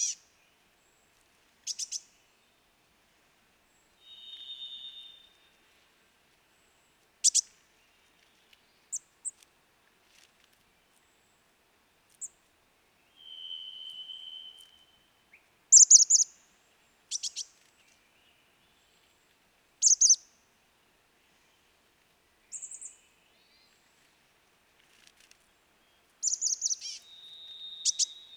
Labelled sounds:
Chestnut-backed Chickadee (Poecile rufescens)
- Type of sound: call